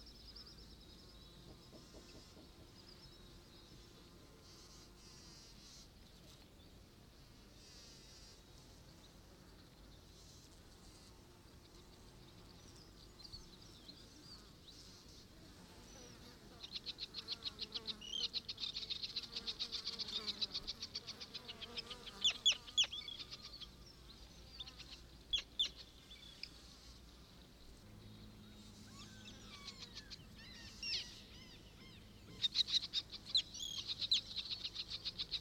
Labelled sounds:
Arctic Tern (Sterna paradisaea)